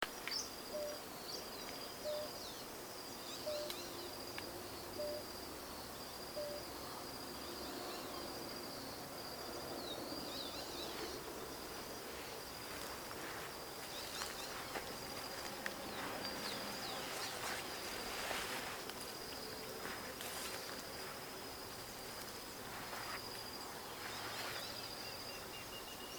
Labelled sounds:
Blue Ground Dove (Claravis pretiosa)
- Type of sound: song
- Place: Perdões, Minas Gerais, Brazil
- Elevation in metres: 750
- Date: 2014-12-28 09:37